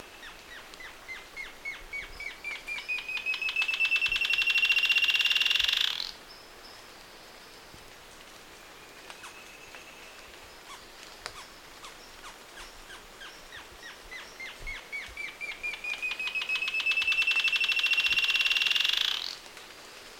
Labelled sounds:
Blue-necked Jacamar (Galbula cyanicollis)
- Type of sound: song
- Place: Parauapebas, Pará, Brazil
- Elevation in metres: 550
- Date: 2022-04-13 08:30